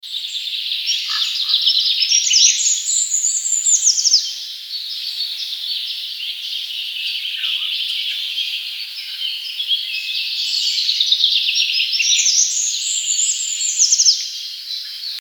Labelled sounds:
Eurasian Treecreeper (Certhia familiaris)
- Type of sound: imitation, song
- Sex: male
- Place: Kaniža, Općina Bebrina, Brod-Posavina County, Croatia
- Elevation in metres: 100
- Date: 2023-03-21 10:00